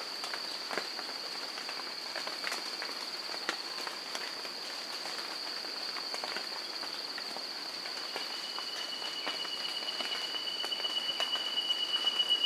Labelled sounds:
Spotted Jewel-babbler (Ptilorrhoa leucosticta)
- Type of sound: song